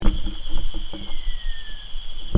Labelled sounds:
Black-winged Saltator (Saltator atripennis)
- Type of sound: song
- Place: Andes, Heliconia, Antioquia, Colombia
- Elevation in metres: 1900
- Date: 2017-07-02 07:00
- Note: Male foraging at understory different from the individual on XC494289